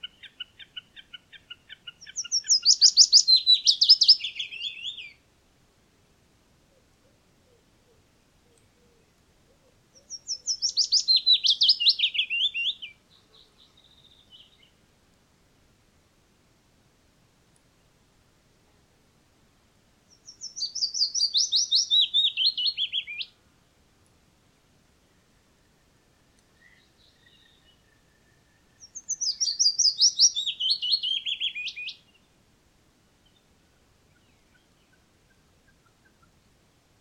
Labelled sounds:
Willow Warbler (Phylloscopus trochilus)
- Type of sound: song